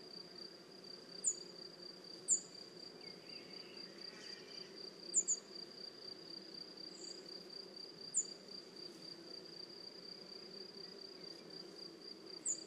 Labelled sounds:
Cirl Bunting (Emberiza cirlus)
- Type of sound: call